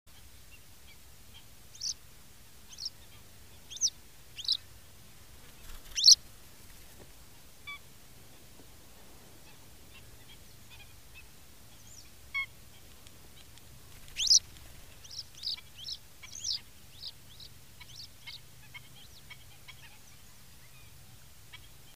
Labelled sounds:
Western Yellow Wagtail (Motacilla flava)
- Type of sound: flight call
- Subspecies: iberiae
- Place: salinas de bonanza, sanlúcar de barrameda, cádiz, andalucía, Spain
- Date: 2016-06-18